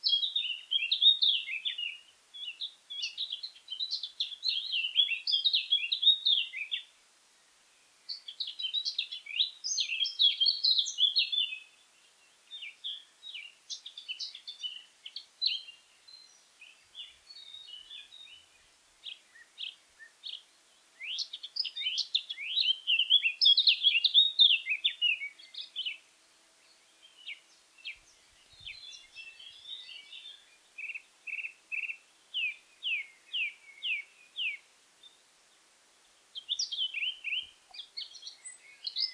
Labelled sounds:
Eurasian Blackcap (Sylvia atricapilla)
- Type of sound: song